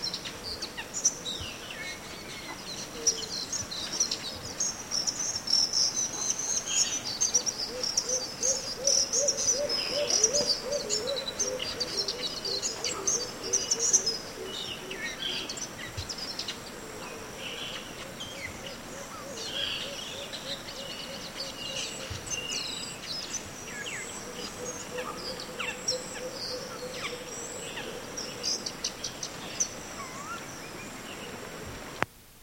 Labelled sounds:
Metallic Starling (Aplonis metallica)
- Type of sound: song